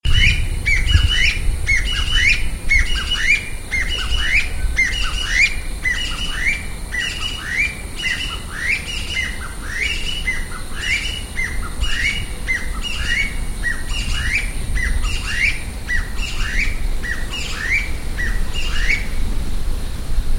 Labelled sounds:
Chinese Bamboo Partridge (Bambusicola thoracicus)
- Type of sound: song
- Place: Hunan province, Yunxi, China
- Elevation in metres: 50
- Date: 2010-06-10